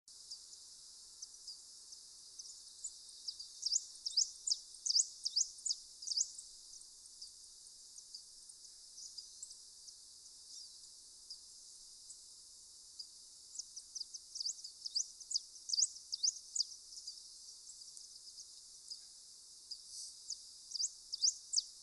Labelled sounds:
Black-and-rufous Warbling Finch (Poospiza nigrorufa)
- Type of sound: song
- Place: Rio Carreiro, Serafina Corrêa, Rio Grande do Sul, Brazil
- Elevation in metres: 450
- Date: 2009-09-15